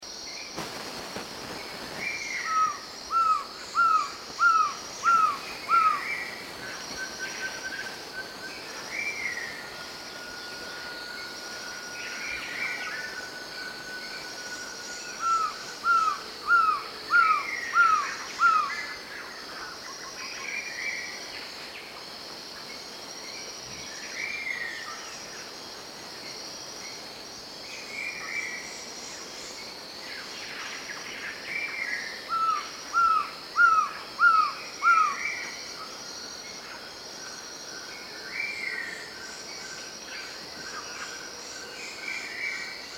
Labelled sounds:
Black-throated Trogon (Trogon rufus)
- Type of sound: call
- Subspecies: amazonicus
- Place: Parauapebas, State of Pará, Brazil
- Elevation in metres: 200
- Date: 2019-09-21 07:30